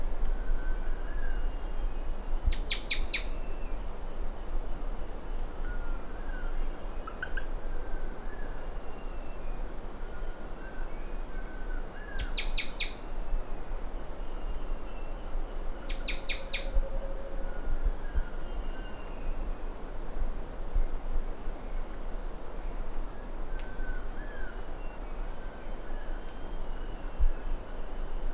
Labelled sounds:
Rufous-breasted Antpitta (Grallaricula leymebambae)
- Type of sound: dawn song
- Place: Reserva Geobotánico Pululahua, Pichincha, Ecuador
- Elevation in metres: 2300
- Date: 2022-12-05 05:39